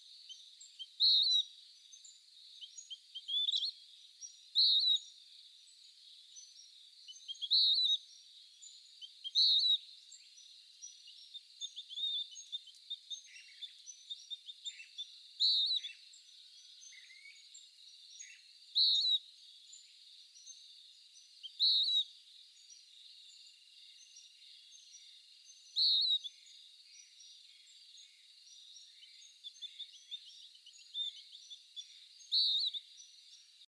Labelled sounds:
Western Wood Pewee (Contopus sordidulus)
- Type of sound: dawn song